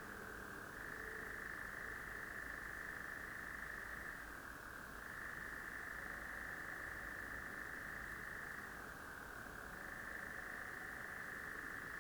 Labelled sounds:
European Nightjar (Caprimulgus europaeus)